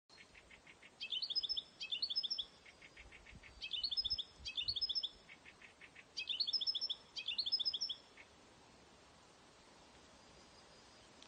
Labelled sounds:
Blyth's Reed Warbler (Acrocephalus dumetorum)
- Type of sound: song
- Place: Strängnäs Municipality, Södermanlands län, Sweden
- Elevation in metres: 10
- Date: 2018-07-03 10:00